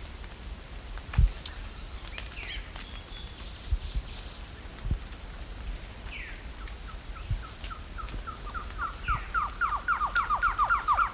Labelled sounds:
Surucua Trogon (Trogon surrucura)
- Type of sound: song